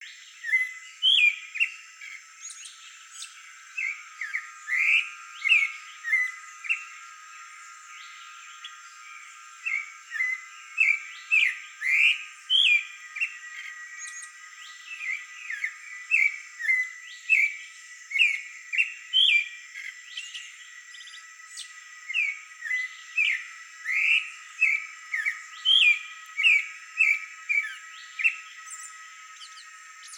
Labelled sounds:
Clay-colored Thrush (Turdus grayi)
- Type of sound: song
- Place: Soberanía National Park (near Gamboa), Colon, Colon, Panama
- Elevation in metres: 60
- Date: 2013-04-05 06:00